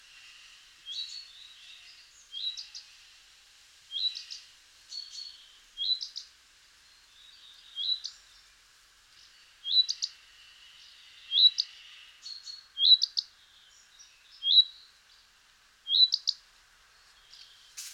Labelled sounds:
Common Redstart (Phoenicurus phoenicurus)
- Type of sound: alarm call
- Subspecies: phoenicurus
- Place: Saint-Bauzille-de-Putois, Hérault, Occitanie, France
- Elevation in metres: 140
- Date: 2019-05-13 11:30
- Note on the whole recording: wildtronics mono amplified tascam DR05 windy morning